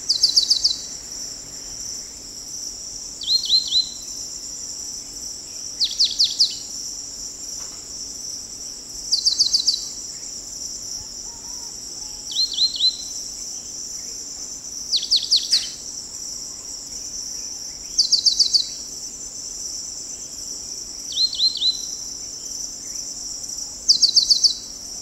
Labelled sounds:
African Pied Wagtail (Motacilla aguimp)
- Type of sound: song